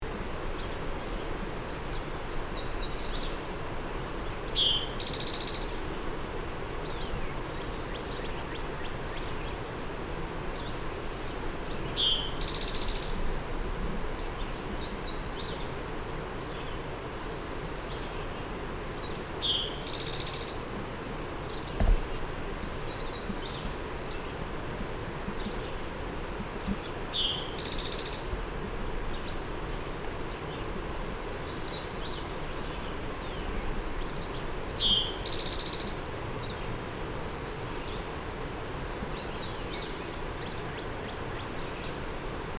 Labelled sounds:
Blue-winged Warbler (Vermivora cyanoptera)
- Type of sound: song
- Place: Steel Creek, Buffalo National River, Madison Co., Arkansas, United States
- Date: 2009-04-26 07:10
- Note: Phenotypically pure, but singing a song closer to Golden-winged Warbler